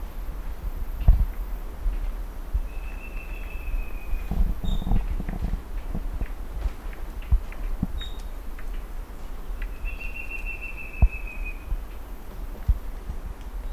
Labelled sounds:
Western Fire-eye (Pyriglena maura)
- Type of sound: song
- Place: Canaan - Ratachal 1, Peru
- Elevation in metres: 2100
- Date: 2022-07-10 13:00